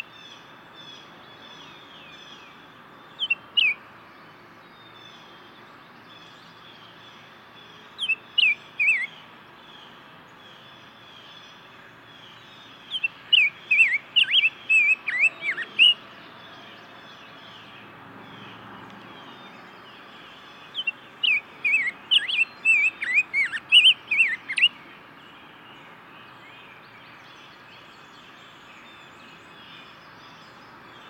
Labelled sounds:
Rose-breasted Grosbeak (Pheucticus ludovicianus)
- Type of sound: song